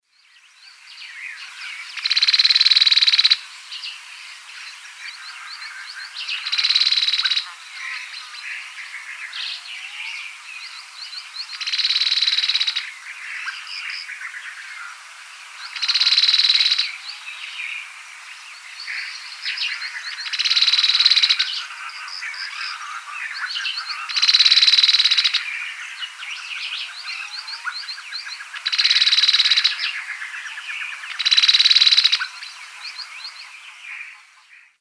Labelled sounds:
Crested Hornero (Furnarius cristatus)
- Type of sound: song
- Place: Campo Maria, Hayes, Paraguay
- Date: 2000-11-19